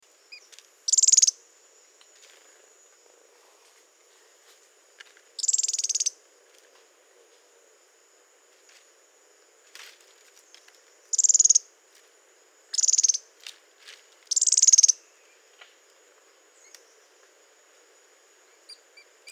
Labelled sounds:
Ornate Stipplethroat (Epinecrophylla ornata)
- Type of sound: call, song
- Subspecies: hoffmannsi
- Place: Cristalino Jungle Lodge, MT, Brazil
- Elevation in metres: 250
- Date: 2009-08-14 14:00